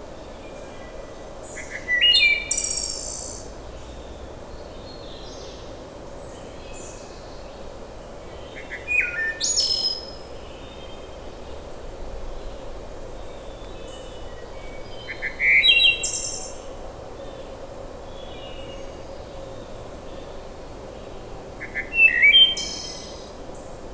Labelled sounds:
Wood Thrush (Hylocichla mustelina)
- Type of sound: song